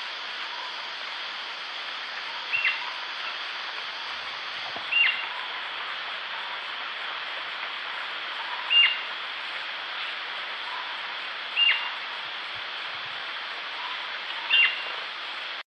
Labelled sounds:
Amazonian Royal Flycatcher (Onychorhynchus coronatus)
- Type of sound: call